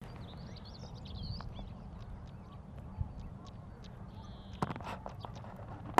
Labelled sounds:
European Stonechat (Saxicola rubicola)
- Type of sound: song
- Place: Mykolaiv, Mykolaivs'kyi district, L'vivs'ka oblast, Ukraine
- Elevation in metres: 280
- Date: 2023-03-19 09:30